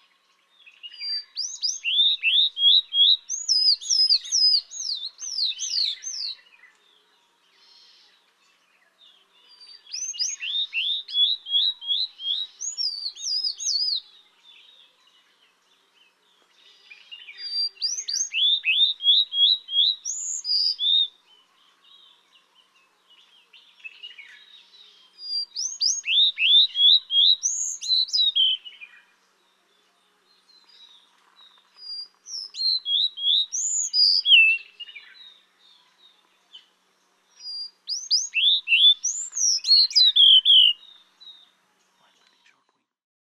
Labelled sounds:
White-bellied Blue Robin (Sholicola albiventris)
- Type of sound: song